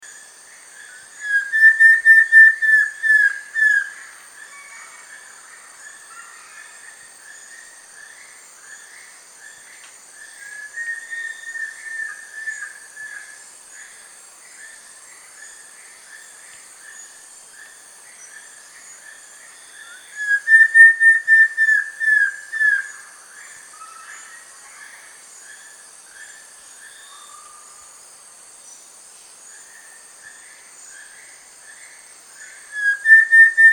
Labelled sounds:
Streak-chested Antpitta (Hylopezus perspicillatus)
- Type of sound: song
- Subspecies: perspicillatus
- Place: Cerro Pirre (middle), Panama
- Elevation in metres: 600
- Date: 2016-12-15